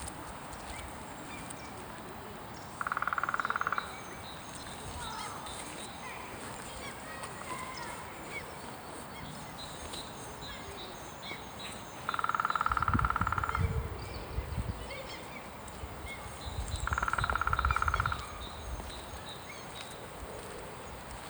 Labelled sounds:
Lesser Spotted Woodpecker (Dryobates minor)
- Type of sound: drumming